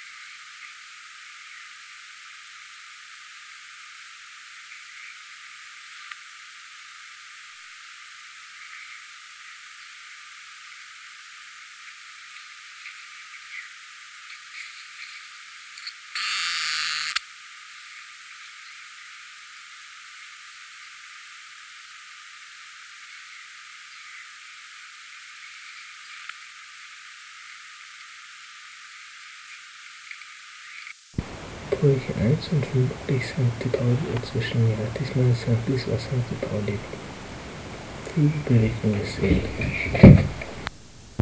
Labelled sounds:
Poecilimon pulcher
- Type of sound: calling song